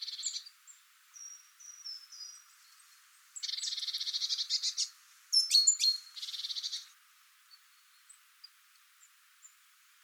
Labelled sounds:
Great Tit (Parus major)
- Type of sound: call